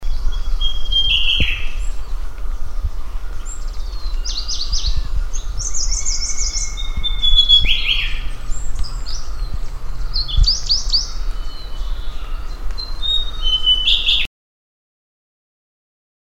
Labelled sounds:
Grey-bellied Tesia (Tesia cyaniventer)
- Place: Nobding, Bhutan
- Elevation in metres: 2800
- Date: 2010-01-05